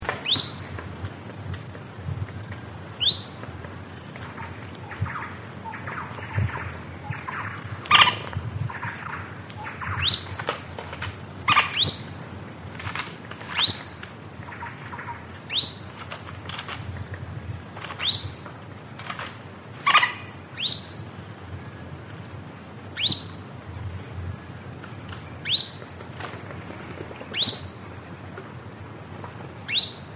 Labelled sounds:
Yellow-olive Flatbill (Tolmomyias sulphurescens)
- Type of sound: call
- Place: General location in Beni department, Beni, Bolivia
- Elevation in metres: 125
- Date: 1998-06-19 13:04